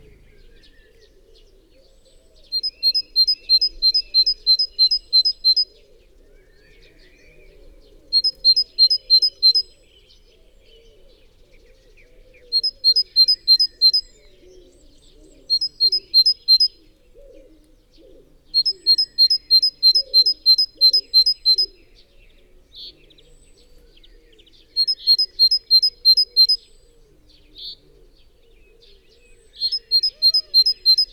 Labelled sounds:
Great Tit (Parus major)
- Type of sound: song
- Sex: male
- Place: Ryedale District (near Helperthorpe), North Yorkshire, England, United Kingdom
- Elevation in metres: 80
- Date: 2013-04-30 05:23